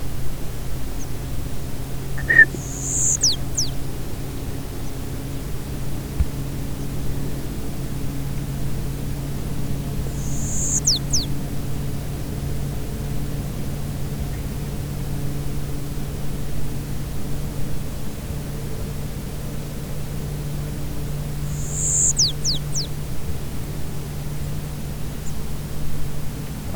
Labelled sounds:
Ash-breasted Sierra Finch (Geospizopsis plebejus)
- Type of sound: song
- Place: 105 km W Patacamaya, Oruro, BO, Bolivia
- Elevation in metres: 4100
- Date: 2005-12-07 06:25
- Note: track T561. Habitat: Altiplano; rocky dry gullies. Weather: Clear. Perch height: 1m. Distance to observer: 10m. Id-ed by: Sight. Sex of main vocalizer: M. Number vocalizing: 1